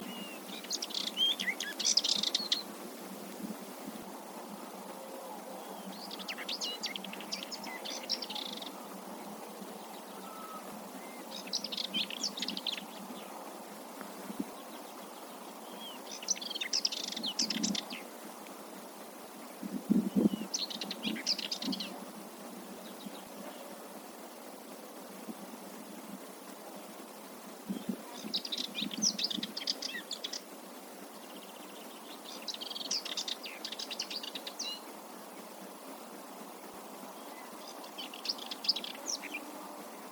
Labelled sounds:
Sardinian Warbler (Curruca melanocephala)
- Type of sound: song
- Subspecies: melanocephala
- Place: Fontenebro, Collado Villalba, Madrid, Spain
- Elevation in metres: 980
- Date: 2009-04-09 13:00